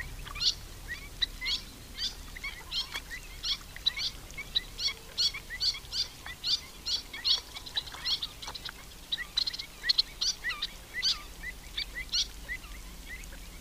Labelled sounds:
Little Tern (Sternula albifrons)
- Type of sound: flight call